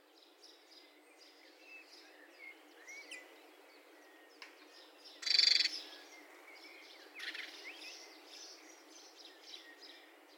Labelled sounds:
House Sparrow (Passer domesticus)